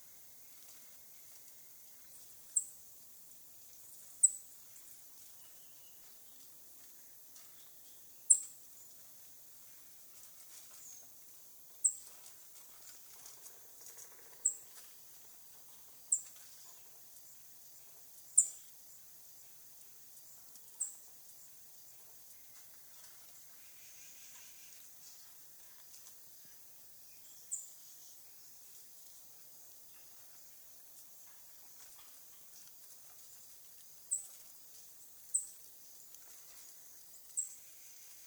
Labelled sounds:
Tufted Titmouse (Baeolophus bicolor)
- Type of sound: call